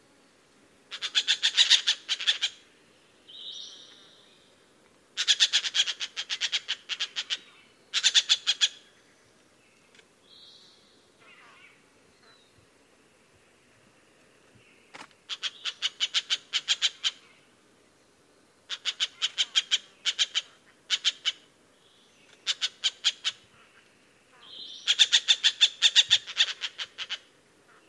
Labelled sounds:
White-tailed Jay (Cyanocorax mystacalis)
- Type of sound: call
- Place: Quebrada Frejolillo - Piura, Peru
- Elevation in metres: 500
- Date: 2015-07-05 08:30